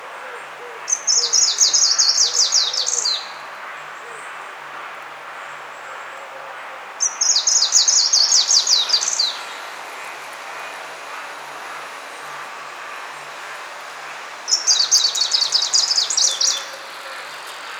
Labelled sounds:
Greenish Warbler (Phylloscopus trochiloides)
- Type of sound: song
- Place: Burgemeester Visserpark (near Alphen aan den Rijn), Alphen aan Den Rijn, Zuid-Holland, Netherlands
- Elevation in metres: 0
- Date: 2011-06-20 10:00